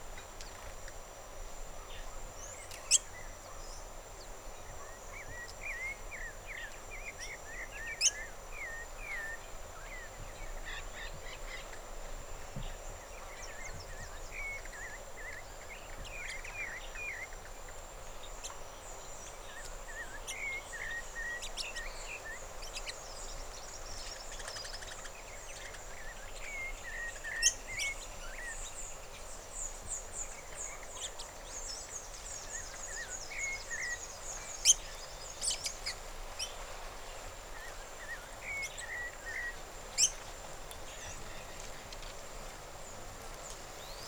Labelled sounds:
Seven-colored Tanager (Tangara fastuosa)
- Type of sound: call
- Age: adult
- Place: Lagoa dos Gatos, Pernambuco, Brazil
- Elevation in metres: 650
- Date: 2023-11-17 17:02